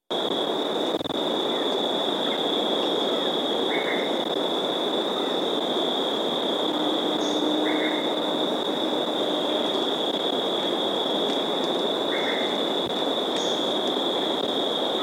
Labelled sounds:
Schwartz's Antthrush (Chamaeza turdina)
- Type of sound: call, song
- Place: PNN Picachos, San vicente del Caguán, Caquetá, Colombia
- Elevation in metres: 1300
- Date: 1997-11-01